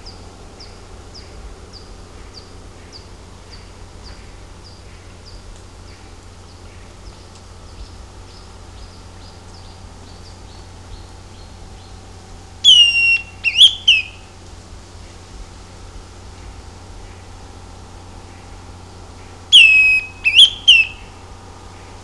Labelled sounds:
Greenish Schiffornis (Schiffornis virescens)
- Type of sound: song